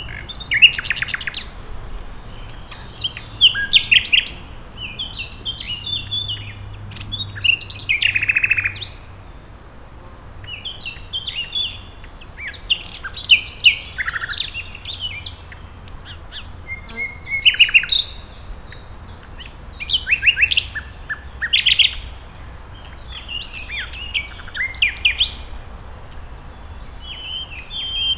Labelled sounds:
Common Nightingale (Luscinia megarhynchos)
- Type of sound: song